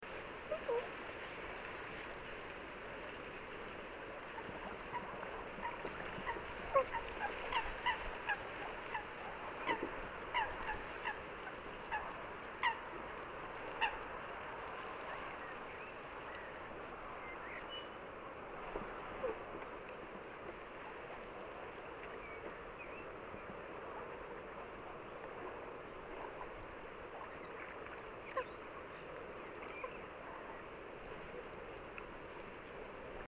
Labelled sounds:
Whooper Swan (Cygnus cygnus)
- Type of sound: call
- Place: Poland Nadrybie Lake after landslides in the mine called Baltic, Poland
- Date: 2012-02-04 19:00